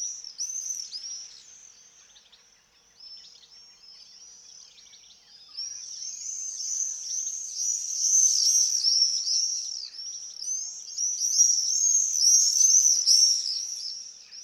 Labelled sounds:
Common Swift (Apus apus)
- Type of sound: flight call